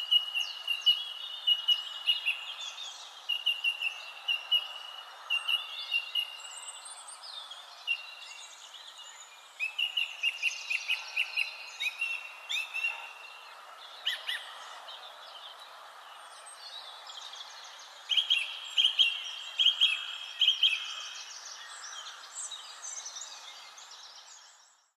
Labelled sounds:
Song Thrush (Turdus philomelos)
- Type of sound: song